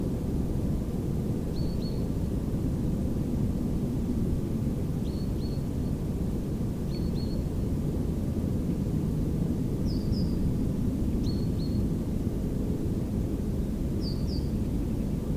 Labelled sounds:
Great Tit (Parus major)
- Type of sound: call
- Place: Roosendaal, Roosendaal, Noord-Brabant, Netherlands
- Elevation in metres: 10
- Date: 2020-09-13 09:25